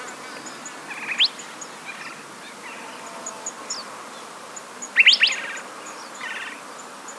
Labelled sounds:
Curve-billed Thrasher (Toxostoma curvirostre)
- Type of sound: call
- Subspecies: palmeri
- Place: Desert Beeline Highway, Maricopa County, Arizona, United States
- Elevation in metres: 650
- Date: 2015-04-28 07:40
- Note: High pass filter ran and amplified. Part of a longer clip which also include XC284019, XC284020, XC284022, and XC284021